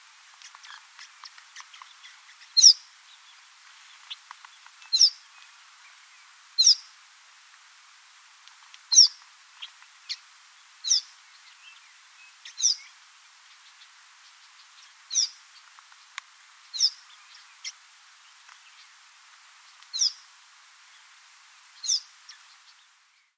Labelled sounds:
Greater Double-collared Sunbird (Cinnyris afer)